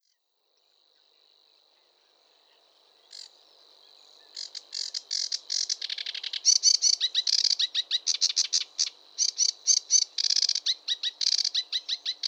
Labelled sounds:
Sedge Warbler (Acrocephalus schoenobaenus)
- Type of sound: song
- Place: Saint-Vigor-d'Ymonville, Seine-Maritime, Normandie, France
- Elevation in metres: 0
- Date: 2022-04-28 19:52
- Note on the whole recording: Tascam DR05X - Dodotronic parabole. Techno-bird